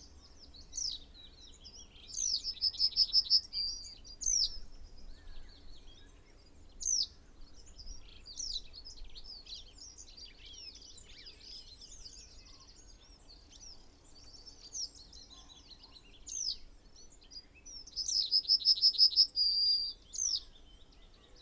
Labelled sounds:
Western Yellow Wagtail (Motacilla flava)